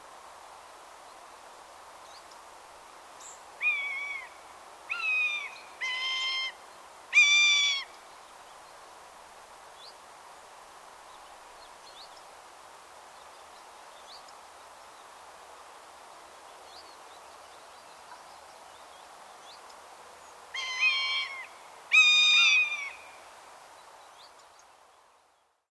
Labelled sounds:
Common Buzzard (Buteo buteo)
- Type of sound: call